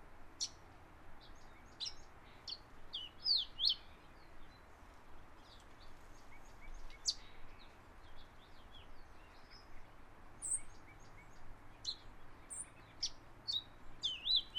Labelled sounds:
Sooty Fox Sparrow (Passerella unalaschcensis)